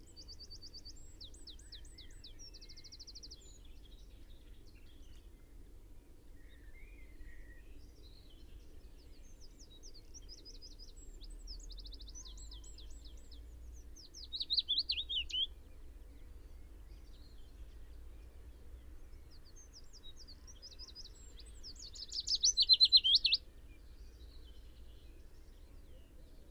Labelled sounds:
Willow Warbler (Phylloscopus trochilus)
- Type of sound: song